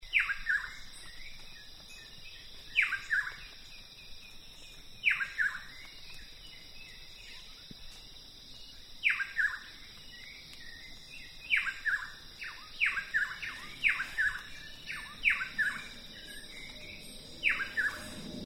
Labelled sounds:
Rosy Thrush-tanager (Rhodinocichla rosea)
- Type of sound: song
- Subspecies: harterti
- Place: Laguna Tabacal, Colombia
- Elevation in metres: 1380
- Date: 2013-02-08 10:00